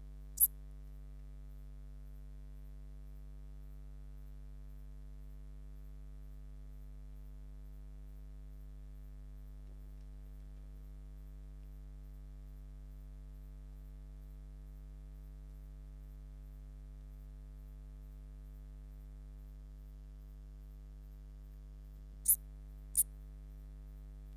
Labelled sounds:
Uvarov's Marbled Bush-cricket (Eupholidoptera uvarovi)
- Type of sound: calling song